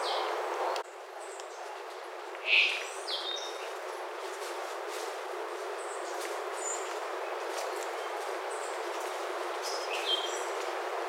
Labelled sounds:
Three-wattled Bellbird (Procnias tricarunculatus)
- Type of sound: song